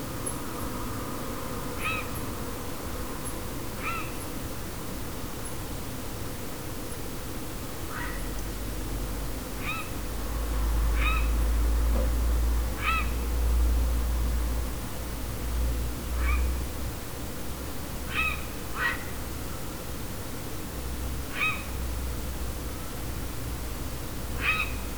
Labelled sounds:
Grey Heron (Ardea cinerea)
- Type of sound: nocturnal flight call